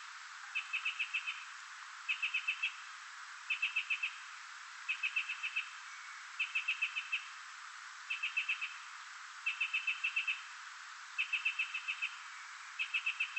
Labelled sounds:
Red Crossbill (Loxia curvirostra)
- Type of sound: call